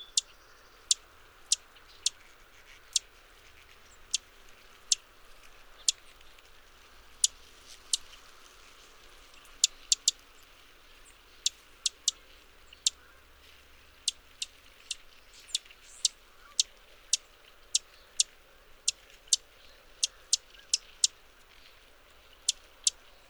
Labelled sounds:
LeConte's Sparrow (Ammospiza leconteii)